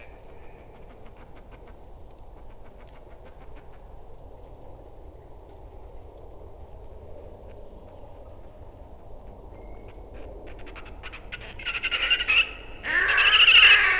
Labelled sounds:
Red-necked Grebe (Podiceps grisegena)
- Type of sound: song